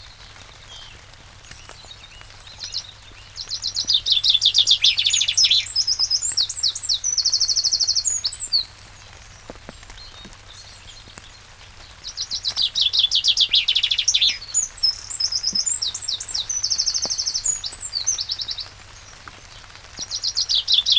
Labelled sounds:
Common Chaffinch (Fringilla coelebs)